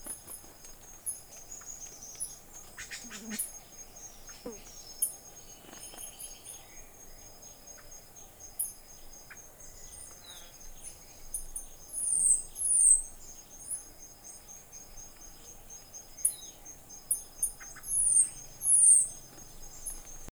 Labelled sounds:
Pectoral Sparrow (Arremon taciturnus)
- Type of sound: song